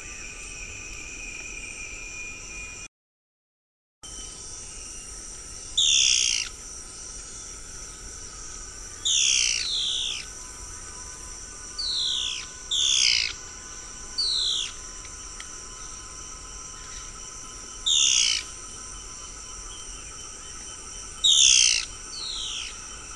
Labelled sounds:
Black-spotted Bare-eye (Phlegopsis nigromaculata)
- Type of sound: call